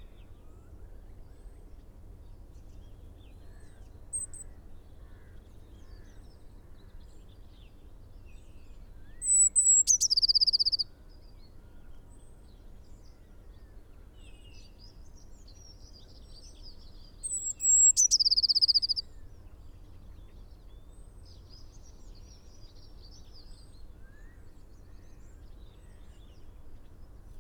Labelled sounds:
Eurasian Blue Tit (Cyanistes caeruleus)